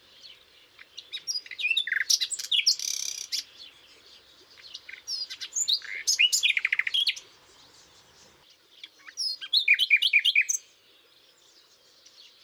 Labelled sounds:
Common Nightingale (Luscinia megarhynchos)
- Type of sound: song